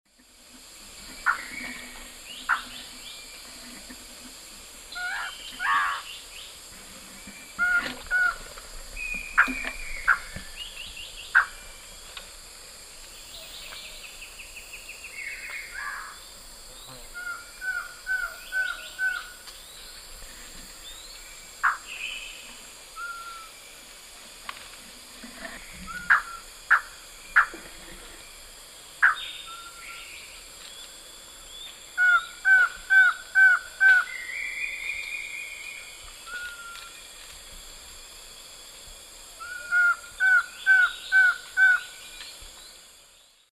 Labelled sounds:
White-shouldered Antshrike (Thamnophilus aethiops)
- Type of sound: call, song, calls
- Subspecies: aethiops
- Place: Sucumbíos: 'La Selva Jungle Lodge', n bank Río Napo, Ecuador
- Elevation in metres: 220